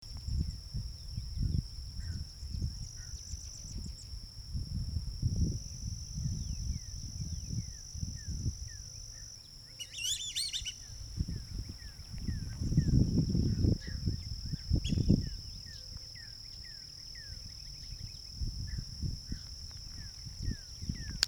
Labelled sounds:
Black-bellied Whistling Duck (Dendrocygna autumnalis)
- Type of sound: flight call
- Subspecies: fulgens
- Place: Mad Island, Matagorda County, Texas, United States
- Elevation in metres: 10
- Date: 2015-04-12 07:15